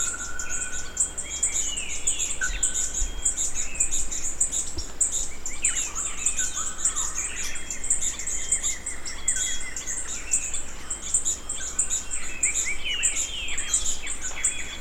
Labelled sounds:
Green-crowned Plovercrest (Stephanoxis lalandi)
- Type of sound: song